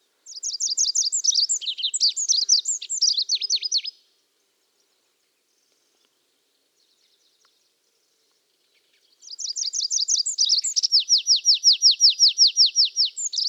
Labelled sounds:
Olive-backed Pipit (Anthus hodgsoni)
- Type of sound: song
- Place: Kabansky District, Buryatiya Republits, Russian Federation
- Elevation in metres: 460
- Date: 2019-06-23 05:00